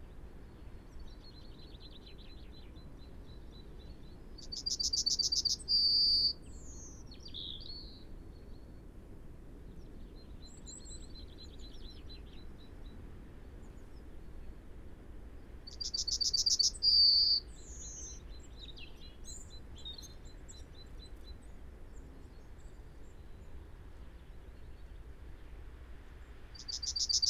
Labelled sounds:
Yellowhammer (Emberiza citrinella)
- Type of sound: song